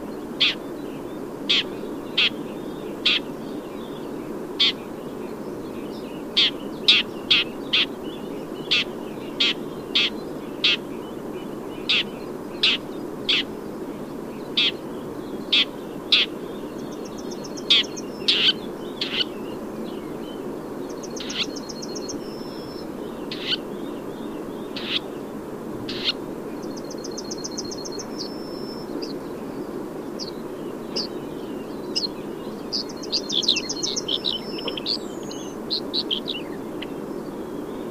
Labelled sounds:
Red-backed Shrike (Lanius collurio)